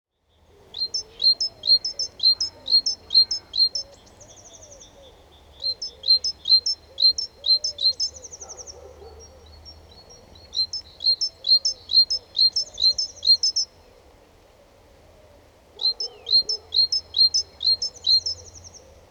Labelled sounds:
Great Tit (Parus major)
- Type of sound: song
- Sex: male
- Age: adult
- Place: L'âne qui vole (near Cordes-sur-Ciel), Tarn, Occitanie, France
- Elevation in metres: 180
- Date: 2023-02-04 16:40
- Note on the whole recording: High-pass filtered. sd702 + pro mini parabolic + vxlr pro + pip